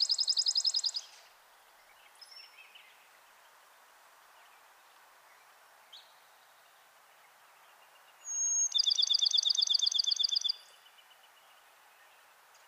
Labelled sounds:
Bachman's Sparrow (Peucaea aestivalis)
- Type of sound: song